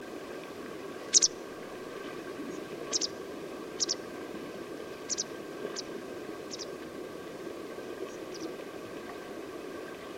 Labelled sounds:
White Wagtail (Motacilla alba)
- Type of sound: call
- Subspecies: alba
- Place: Landsort, Sweden
- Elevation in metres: 15
- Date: 2012-08-28
- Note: Calls from diurnally migrating birds early morning